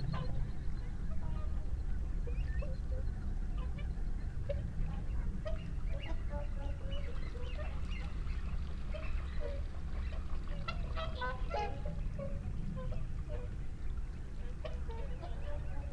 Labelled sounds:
Whooper Swan (Cygnus cygnus)